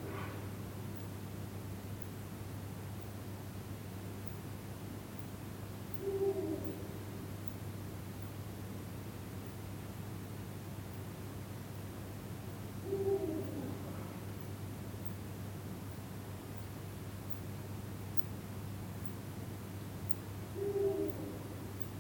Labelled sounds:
Eurasian Eagle-Owl (Bubo bubo)